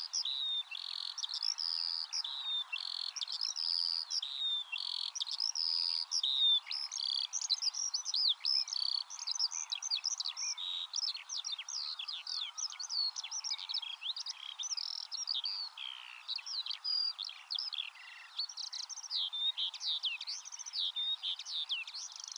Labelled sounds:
Eurasian Skylark (Alauda arvensis)
- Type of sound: song